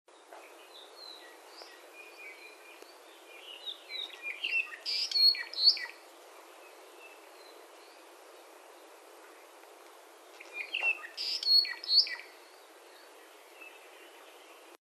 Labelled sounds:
Apapane (Himatione sanguinea)
- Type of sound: song
- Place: Alaka'i Swamp trail, Kaua'i, Hawaii, United States
- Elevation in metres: 1230
- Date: 2008-03-22 10:00